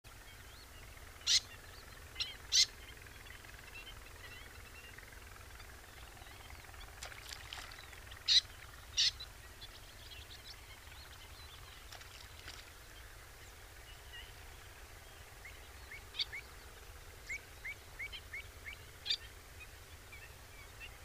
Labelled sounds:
Little Tern (Sternula albifrons)
- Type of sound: call
- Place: salinas de bonanza, sanlúcar de barrameda, cádiz, andalucía, Spain
- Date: 2016-06-18